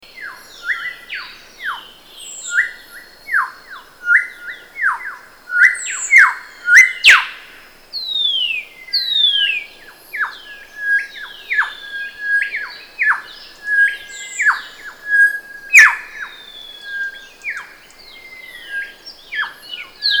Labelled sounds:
Oriole Whistler (Pachycephala orioloides)
- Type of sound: song
- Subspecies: orioloides
- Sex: male
- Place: c2km SW of Tiratonga, Isabel Province, Solomon Islands
- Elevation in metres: 720
- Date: 2015-09-24 06:19